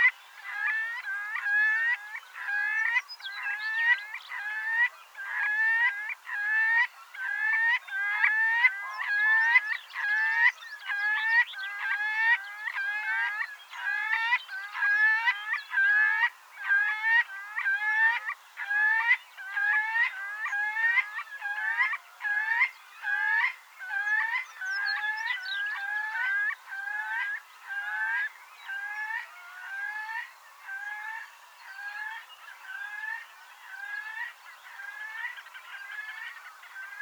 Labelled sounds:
Marbled Godwit (Limosa fedoa)
- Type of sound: flight song